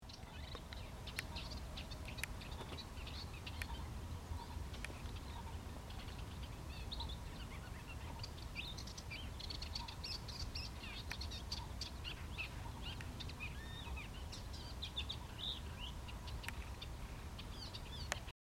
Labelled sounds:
Thick-billed Warbler (Arundinax aedon)
- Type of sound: song
- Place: jinshitan, Dalian, Liaoning, China
- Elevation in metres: 40
- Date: 2012-05-24